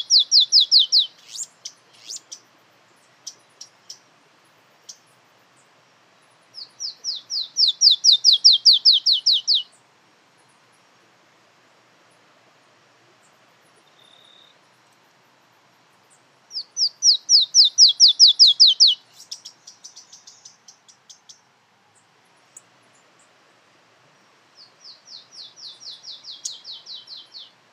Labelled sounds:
Cuzco Warbler (Myiothlypis chrysogaster)